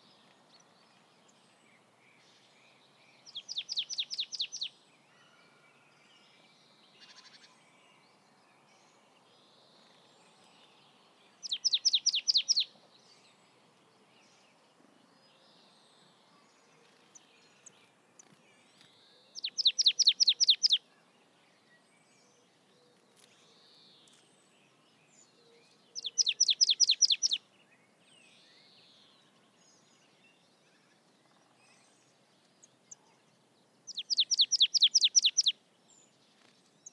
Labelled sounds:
Marsh Tit (Poecile palustris)